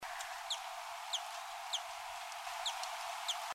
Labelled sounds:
Stripe-breasted Starthroat (Heliomaster squamosus)
- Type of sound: call, flight call
- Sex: male
- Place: Canudos, Bahia, Brazil
- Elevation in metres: 400
- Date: 2012-11-29 08:00